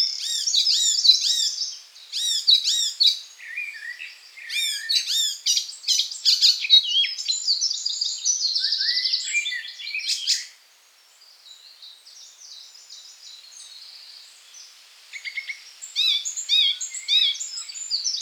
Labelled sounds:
Icterine Warbler (Hippolais icterina)